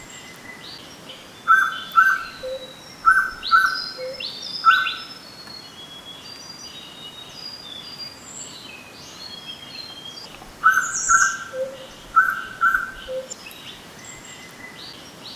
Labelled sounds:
Bare-headed Laughingthrush (Melanocichla calva)
- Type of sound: song
- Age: adult
- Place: Kiau Gap Viewpoint, Kinabalu Park, Sabah, Borneo, Malaysia
- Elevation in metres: 1800
- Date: 2022-08-28 07:00